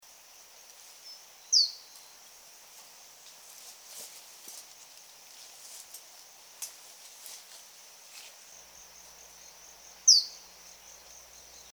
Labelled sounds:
Red-headed Manakin (Ceratopipra rubrocapilla)
- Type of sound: call
- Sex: male, uncertain
- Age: adult
- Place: Córrego da Luz, Casimiro de Abreu, RJ, Brazil
- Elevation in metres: 150
- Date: 2019-12-19 09:48